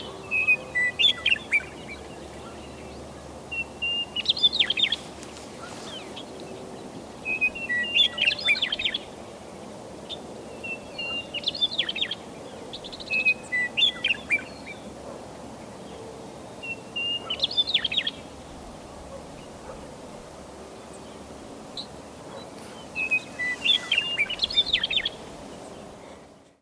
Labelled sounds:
Western Meadowlark (Sturnella neglecta)
- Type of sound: song